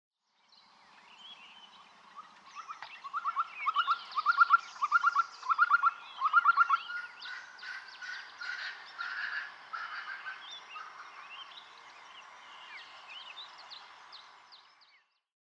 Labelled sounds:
Cape Spurfowl (Pternistis capensis)
- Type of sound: call
- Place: Paarl Mountain area, Paarl, Western Cape, South Africa
- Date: 2017-09-17 07:00